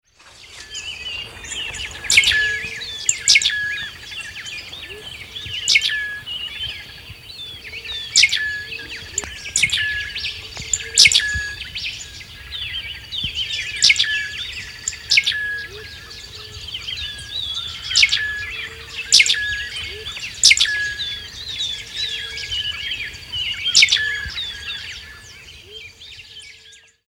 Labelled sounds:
Black-and-white Tanager (Conothraupis speculigera)
- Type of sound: song
- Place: Peru Quebrada Limon, Lambayeque, Peru
- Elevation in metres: 400
- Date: 2006-03-03 07:00